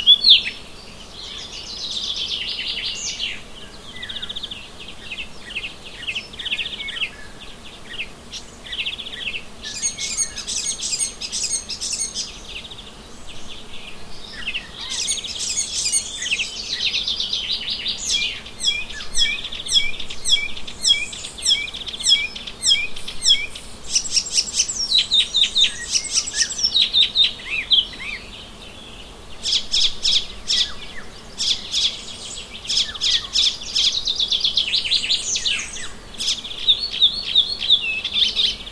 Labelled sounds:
Icterine Warbler (Hippolais icterina)
- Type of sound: song